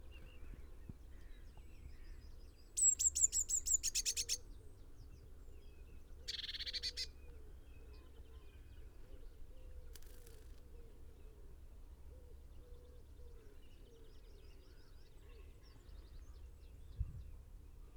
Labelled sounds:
Eurasian Blue Tit (Cyanistes caeruleus)
- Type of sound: call
- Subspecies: obscurus
- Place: Ryedale District (near Helperthorpe), North Yorkshire, England, United Kingdom
- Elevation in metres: 80
- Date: 2020-03-25 06:08